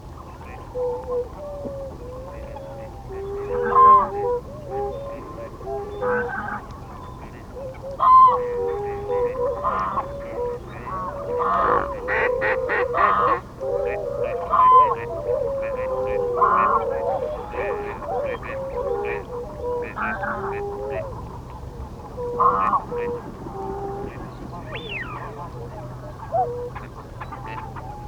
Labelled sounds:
Tundra Swan (Cygnus columbianus)
- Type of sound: call, nocturnal flight call, song
- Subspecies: bewickii
- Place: Arrondissement de Sarrebourg-Château-Salins (near Tarquimpol), Moselle, Grand Est, France
- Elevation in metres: 220
- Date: 2023-02-12 07:00